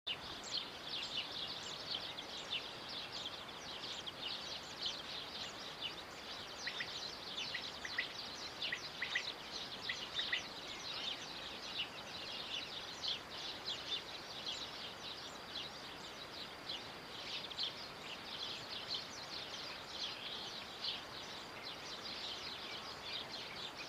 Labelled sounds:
Common Quail (Coturnix coturnix)
- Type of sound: song
- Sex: male
- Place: parque de las corchuelas, dos hermanas, sevilla, andalucía, Spain
- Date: 2015-06-25
- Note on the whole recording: Un coro de gorriones junto al canto de la codorniz. Parque periurbano con bastante arbolado, sobre todo pinos, algunas encinas y especies decorativas. También hay algunos arroyos con vegetación riparia, y mucho matorral de lentisco